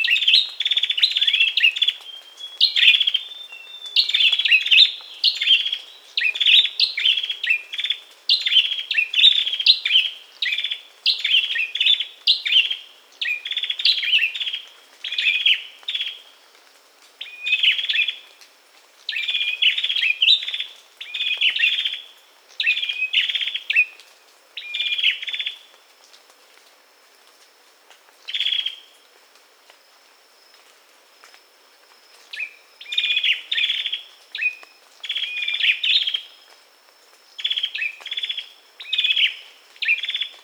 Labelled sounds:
Olive-backed Tailorbird (Orthotomus sepium)
- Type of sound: song